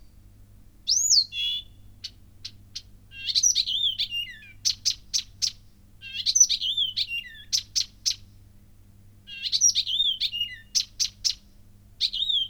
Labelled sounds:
Blyth's Reed Warbler (Acrocephalus dumetorum)